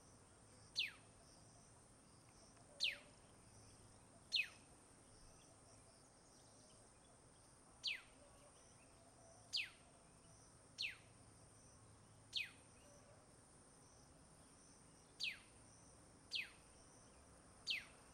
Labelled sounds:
Black-backed Puffback (Dryoscopus cubla)
- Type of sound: song